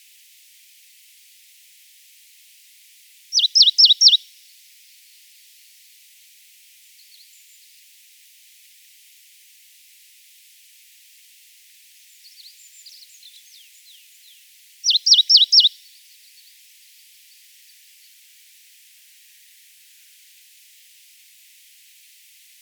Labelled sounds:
Dusky Warbler (Phylloscopus fuscatus)
- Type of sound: song